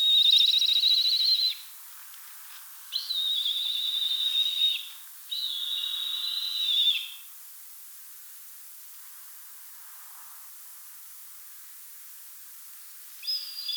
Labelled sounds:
Black Kite (Milvus migrans)